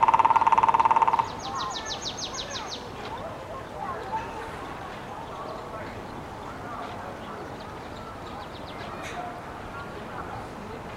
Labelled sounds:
Grey-headed Woodpecker (Picus canus)